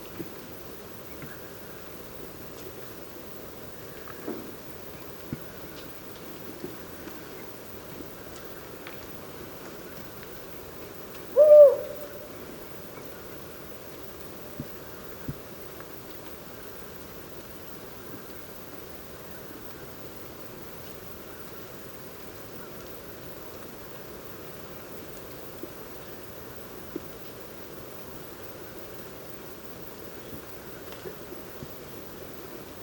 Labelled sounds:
Tawny Owl (Strix aluco)
- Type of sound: call